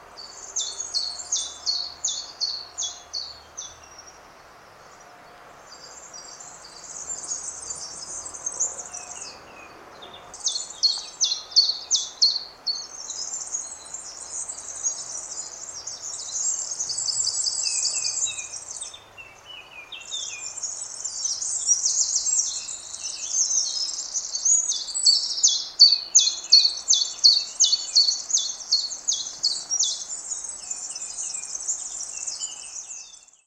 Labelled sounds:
Common Chiffchaff (Phylloscopus collybita)
- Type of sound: song
- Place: Pinhal da Gelfa (near Vila Praia de Âncora), Caminha, Viana do Castelo, Portugal
- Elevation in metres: 10
- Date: 2024-04-21 10:51